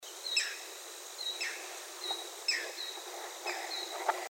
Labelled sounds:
Green Heron (Butorides virescens)
- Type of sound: Skeow call, call
- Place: Stony Creek Metropark, Macomb County, Michigan, United States
- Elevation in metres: 240
- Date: 2015-09-23 08:30
- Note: Editing: High-pass filter, cutoff frequency 0.2kHz, some amplification. Equipment: Olympus WS-822 digital recorder with Audio-technica ATR 6550 shotgun